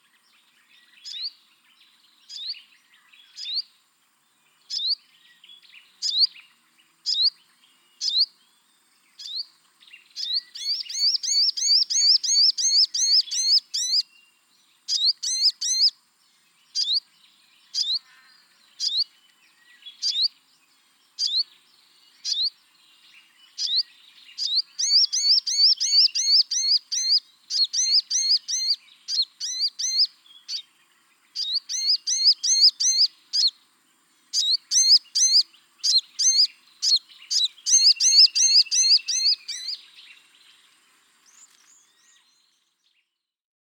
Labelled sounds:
Olive-backed Sunbird (Cinnyris jugularis)
- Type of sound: call